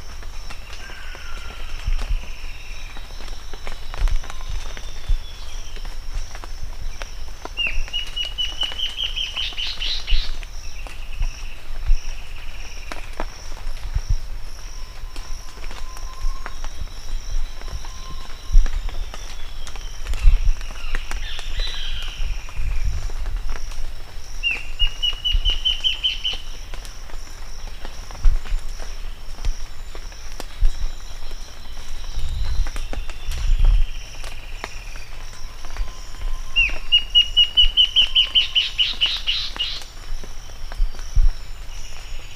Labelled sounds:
Rondonia Warbling Antbird (Hypocnemis ochrogyna)
- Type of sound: song